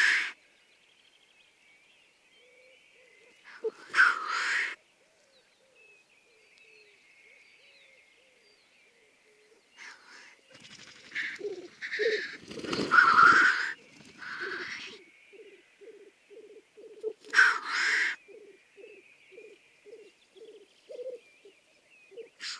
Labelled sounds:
Black Grouse (Lyrurus tetrix)